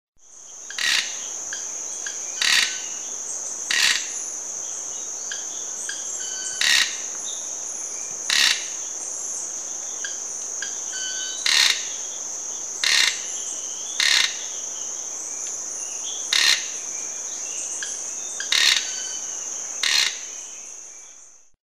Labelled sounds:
Plate-billed Mountain Toucan (Andigena laminirostris)
- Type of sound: call
- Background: Club-winged Manakin (Machaeropterus deliciosus)
- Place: Pichincha: Mindo area, Ecuador
- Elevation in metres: 1400